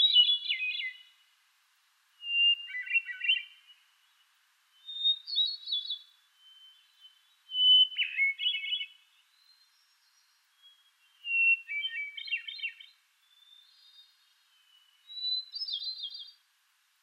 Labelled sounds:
Hermit Thrush (Catharus guttatus)